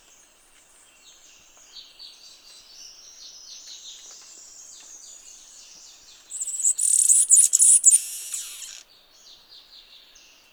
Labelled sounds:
Slaty Finch (Haplospiza rustica)
- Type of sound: song